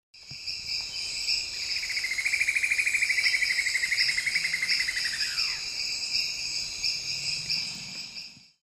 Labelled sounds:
Cinnamon-throated Woodcreeper (Dendrexetastes rufigula)
- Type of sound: song
- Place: Saint-Eugène, Petit Saut lake, French Guiana
- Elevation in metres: 50
- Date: 2004-10-02 06:00